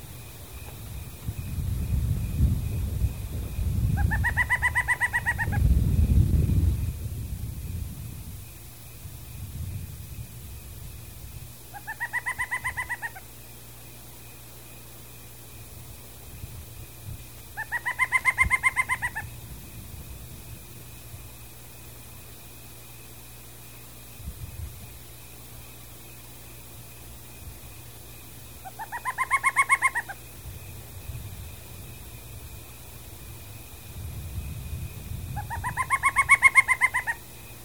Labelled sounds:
Koepcke's Screech Owl (Megascops koepckeae)
- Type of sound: song